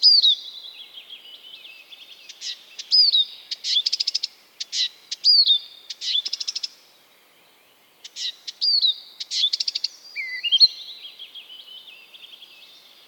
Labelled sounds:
Blyth's Reed Warbler (Acrocephalus dumetorum)
- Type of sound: song